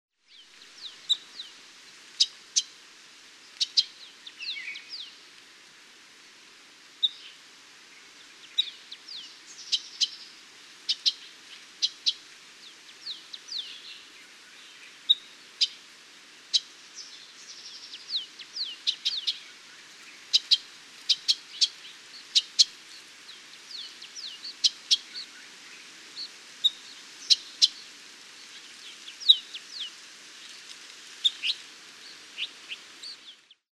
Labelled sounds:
Eastern Miombo Sunbird (Cinnyris manoensis)
- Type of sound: call
- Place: Mutinondo Wilderness area, Northern Province, Zambia
- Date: 2016-09-12 07:30
- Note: Two taxa occur here, with different habitat preference and apparently different vocalizations